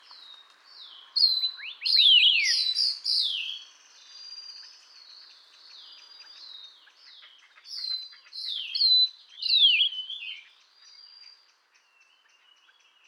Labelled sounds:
Steere's Liocichla (Liocichla steerii)
- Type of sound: song
- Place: Xiding Eryanping Trail, Fanlu Township, Chiayi County, Taiwan
- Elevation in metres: 1300
- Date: 2018-03-21 09:47
- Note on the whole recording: Around 3m away. A flock with 5+ individuals. Tascam DR100 MKIII + Telinga Stereo MKII + 22" Parabola